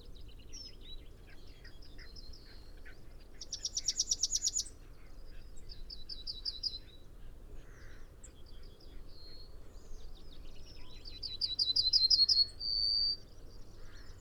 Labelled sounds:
Yellowhammer (Emberiza citrinella)
- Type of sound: song